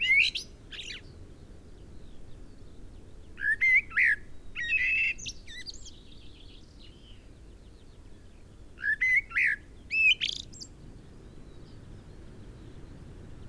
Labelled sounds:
Common Blackbird (Turdus merula)
- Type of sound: song